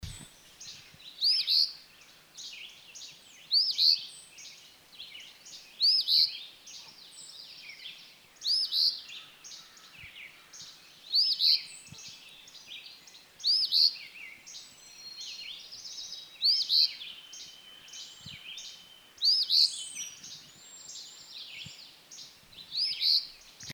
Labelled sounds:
Eastern Phoebe (Sayornis phoebe)
- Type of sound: song
- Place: Elk Island National Park, AB, Canada
- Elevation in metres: 750
- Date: 2018-06-06 05:50